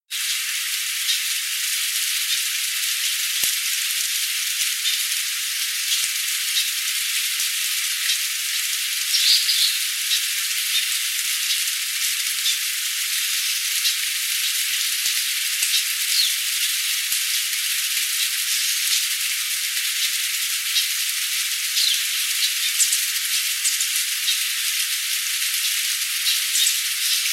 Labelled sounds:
Black-headed Siskin (Spinus notatus)
- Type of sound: call
- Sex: female, male
- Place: Arroyo Hondo, Km 260 on Carretera 16 west of Yécora, Sonora, Mexico
- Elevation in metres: 1700
- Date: 2015-08-15 10:00
- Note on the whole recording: Recording of pair while male bathed in creek and female responded from perch in nearby tree, with calls heard constantly throughout recording. Amplification, low and high pass filters used in Audacity. Clipped section with Northern Tufted Flycatcher calls taken from this recording as stand alone track: XC287887